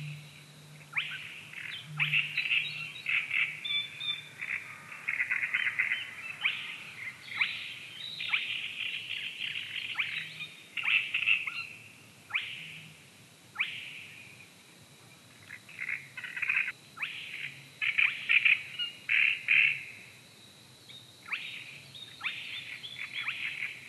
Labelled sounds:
Great Reed Warbler (Acrocephalus arundinaceus)
- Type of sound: song